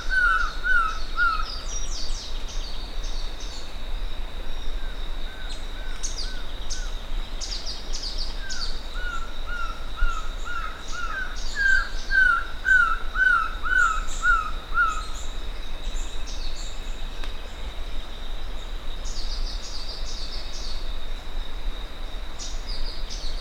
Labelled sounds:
Black-throated Trogon (Trogon rufus)
- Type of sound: song